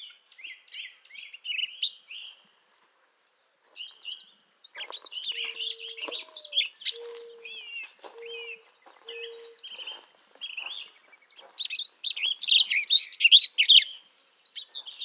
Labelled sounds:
Warbling Vireo (Vireo gilvus)
- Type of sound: song